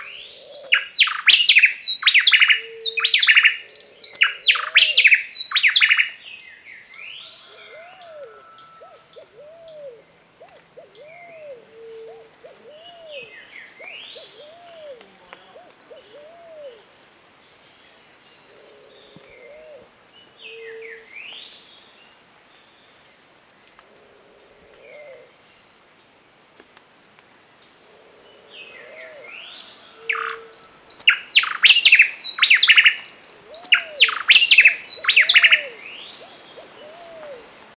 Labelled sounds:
Bay Wren (Cantorchilus nigricapillus)
- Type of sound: song